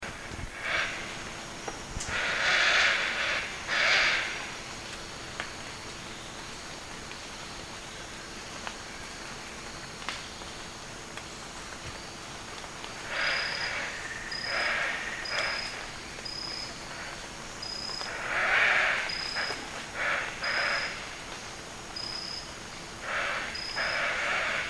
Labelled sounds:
Black Hornbill (Anthracoceros malayanus)
- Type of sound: call
- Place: Rainforest Discovery Center, Sepilok, Sabah, Borneo, Malaysia
- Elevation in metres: 50
- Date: 2009-10-10 10:00